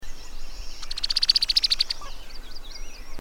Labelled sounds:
Brown-headed Cowbird (Molothrus ater)
- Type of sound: call
- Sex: female, male
- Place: 3 km south of Fishing Lake, SK, Canada
- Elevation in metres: 3
- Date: 2013-05-19 08:32